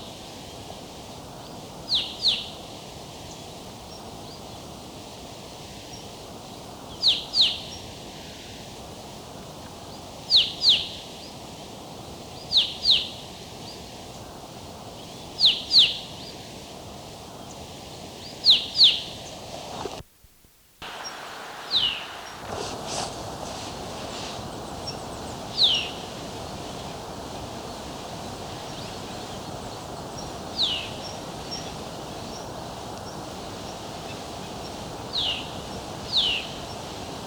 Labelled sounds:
Turquoise Jay (Cyanolyca turcosa)
- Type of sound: ? call